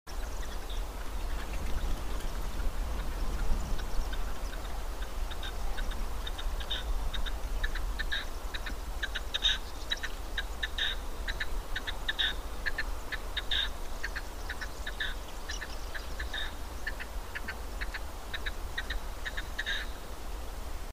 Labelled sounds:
Red-legged Partridge (Alectoris rufa)
- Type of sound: song
- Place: espartinas, sevilla, andalucía, Spain
- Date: 2017-01-07